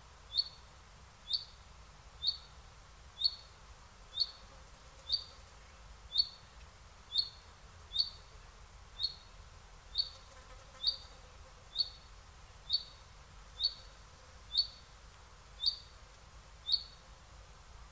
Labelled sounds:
Common Chaffinch (Fringilla coelebs)
- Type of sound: call